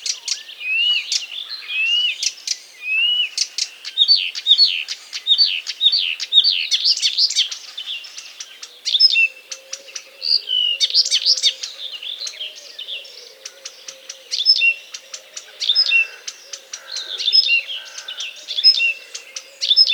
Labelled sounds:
Blyth's Reed Warbler (Acrocephalus dumetorum)
- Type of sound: song